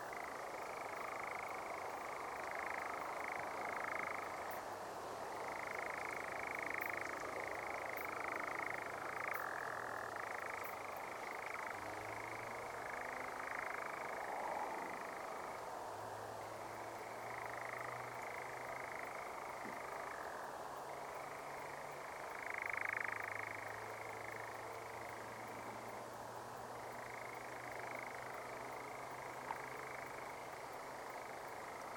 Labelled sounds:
European Nightjar (Caprimulgus europaeus)
- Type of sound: song